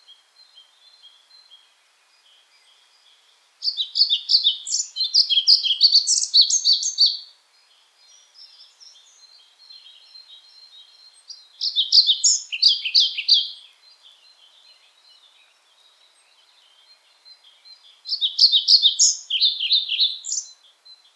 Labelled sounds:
European Pied Flycatcher (Ficedula hypoleuca)
- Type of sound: song